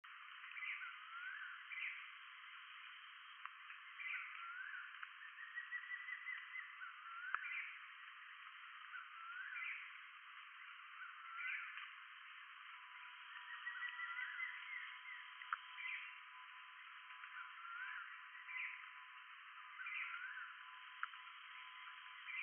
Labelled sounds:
Silky-tailed Nightjar (Antrostomus sericocaudatus)
- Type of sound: song
- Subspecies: mengeli
- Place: Tapajós National Forest, Brazil
- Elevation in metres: 170
- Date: 2016-11-15 05:30
- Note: Catchment 357, transect 6. Second-growth forest. Record heavily filtered